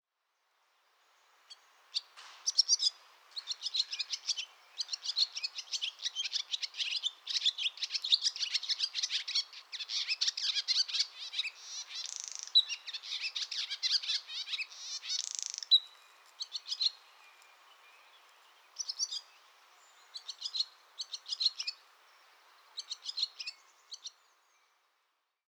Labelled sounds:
Barn Swallow (Hirundo rustica)
- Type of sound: song
- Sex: male
- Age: adult
- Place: Arrondissement de Rennes (near Paimpont), Ille-et-Vilaine, Bretagne, France
- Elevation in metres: 170
- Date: 2023-04-15 12:15
- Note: We can hear the falls of the lake